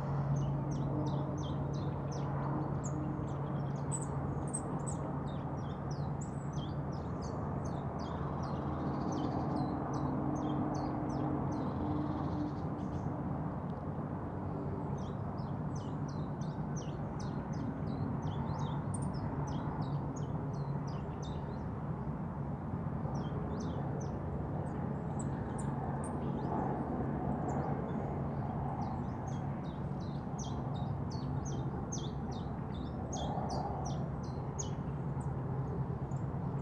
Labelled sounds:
Common Chiffchaff (Phylloscopus collybita)
- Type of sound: song